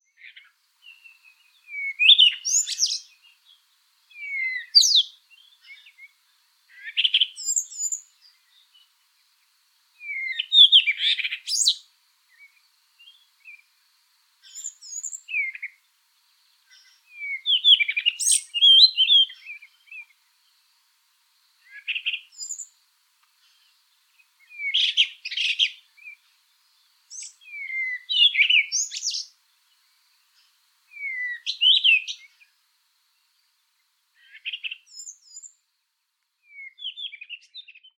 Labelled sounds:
Cape Robin-Chat (Cossypha caffra)
- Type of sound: song
- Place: City of Matlosana (near Klerksdorp), Southern DC, North West, South Africa
- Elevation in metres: 1400
- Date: 2021-12-27 16:00